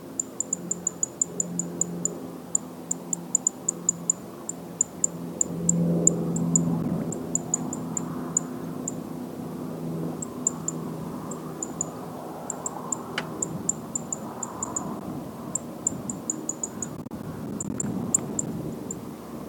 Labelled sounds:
Bell's Sparrow (Artemisiospiza belli)
- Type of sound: call
- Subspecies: canescens
- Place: Ft. Tejon Road between Bob's Gap Road and 175th East, Los Angeles County, California, United States
- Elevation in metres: 1100
- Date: 2021-01-09 13:38